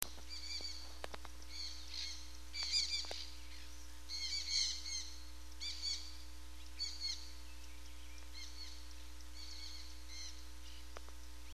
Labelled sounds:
Jandaya Parakeet (Aratinga jandaya)
- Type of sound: call
- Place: Praia do Gamela, Sirinhaem, Pernambuco, Brazil
- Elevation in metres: 0
- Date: 2010-02-16 7:36